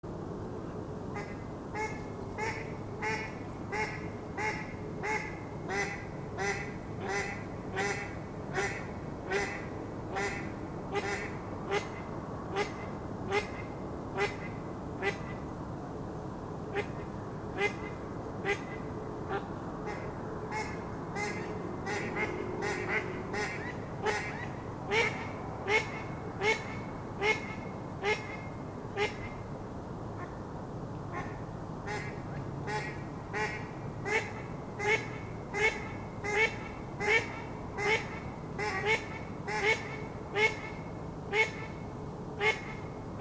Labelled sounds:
Mallard (Anas platyrhynchos)
- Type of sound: call
- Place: Cheboksary, gorod Cheboksary, Chuvash Republic, Russian Federation
- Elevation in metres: 160
- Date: 2019-09-02 22:30